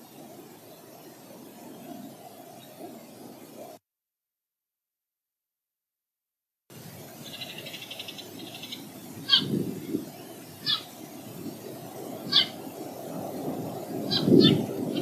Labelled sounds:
Eurasian Tree Sparrow (Passer montanus)